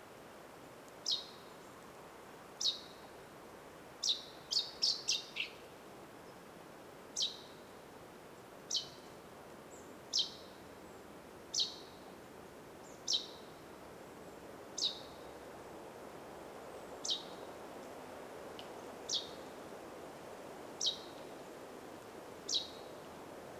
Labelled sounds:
Common Chaffinch (Fringilla coelebs)